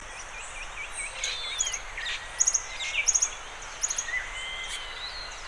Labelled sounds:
Common Tody-Flycatcher (Todirostrum cinereum)
- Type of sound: call
- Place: Darien Cana 600 -, Panama
- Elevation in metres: 1700
- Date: 1995-04-15 06:45